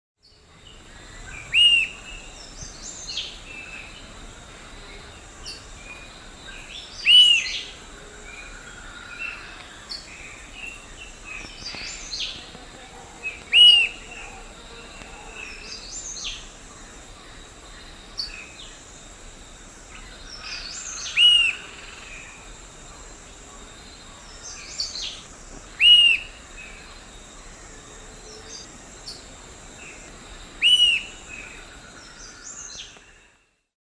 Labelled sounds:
Nutting's Flycatcher (Myiarchus nuttingi)
- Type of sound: call
- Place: Salamar, El Salvador
- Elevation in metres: 200
- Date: 2006-07-20